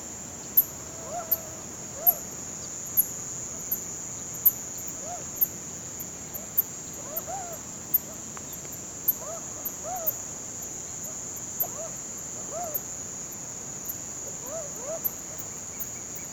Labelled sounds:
South American Painted-snipe (Nycticryphes semicollaris)